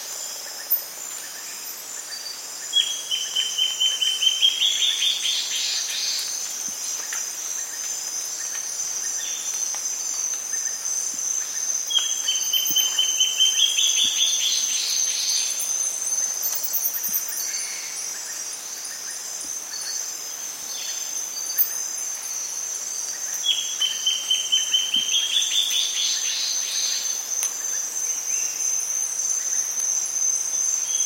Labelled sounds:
Guianan Warbling Antbird (Hypocnemis cantator)